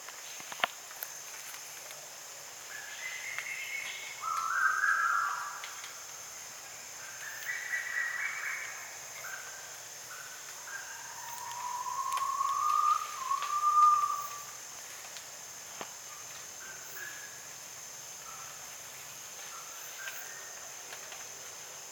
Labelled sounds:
Sulawesi Pitta (Erythropitta celebensis)
- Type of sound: call
- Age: adult
- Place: Dumoga Timur, Bolaang Mongondow Regency, North Sulawesi, Indonesia
- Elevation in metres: 120
- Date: 2022-09-12 11:00
- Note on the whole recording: Natural vocalizations from single individual in forest at Tambun Maleo Sanctuary